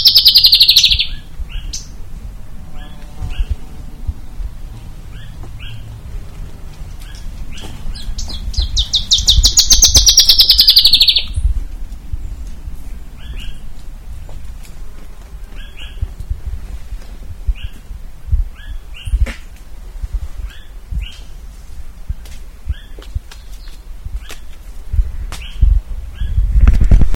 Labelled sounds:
Black-crested Warbler (Myiothlypis nigrocristata)
- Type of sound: song